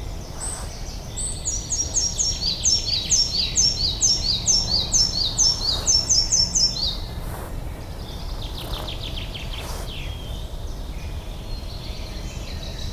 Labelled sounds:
Red-breasted Flycatcher (Ficedula parva)
- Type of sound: song